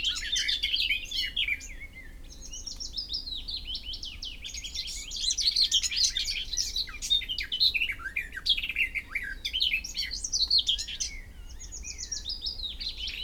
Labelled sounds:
Garden Warbler (Sylvia borin)
- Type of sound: song